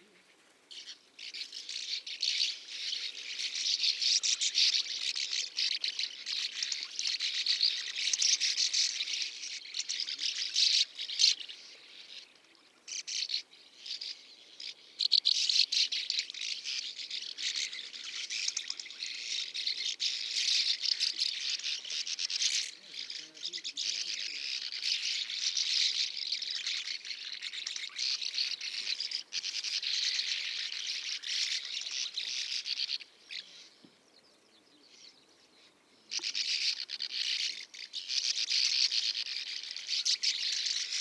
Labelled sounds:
Pale Martin (Riparia diluta)